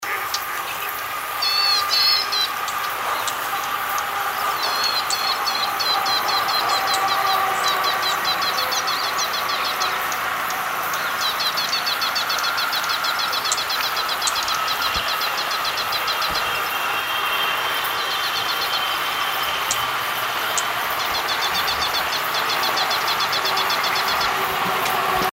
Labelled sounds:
Ashy Prinia (Prinia socialis)
- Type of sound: song
- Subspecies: stewarti
- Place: Sultanpur Bird Sanctuary, India
- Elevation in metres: 220
- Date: 2012-11-02 11:30
- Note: Several birds seen here in a small group